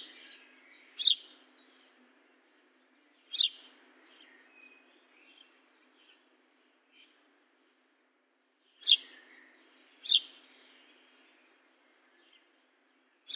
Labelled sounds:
House Sparrow (Passer domesticus)